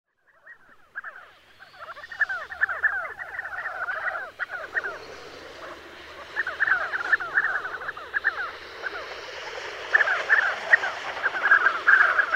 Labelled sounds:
Spotted Sandgrouse (Pterocles senegallus)
- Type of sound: call, flight call
- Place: Muntasar oasis, Oman
- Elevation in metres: 130
- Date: 2014-01-02 07:30
- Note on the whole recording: Several flocks of 25 - 40 birds flying in to drink at the pools of the oasis. The birds gathered on dry flat desert ground about 300 meters away from the oasis. Recording Equipment: Telinga Pro 7 Stereo Dat Mic, Sounddevices 702